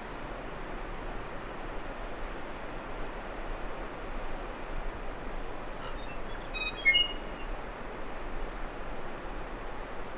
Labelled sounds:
Tui (Prosthemadera novaeseelandiae)
- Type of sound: song